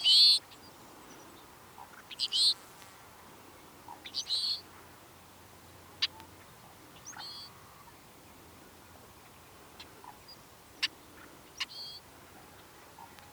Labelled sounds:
Brewer's Blackbird (Euphagus cyanocephalus)